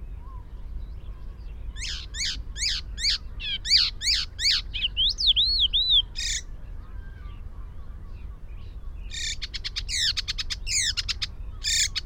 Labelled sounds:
Icterine Warbler (Hippolais icterina)
- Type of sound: song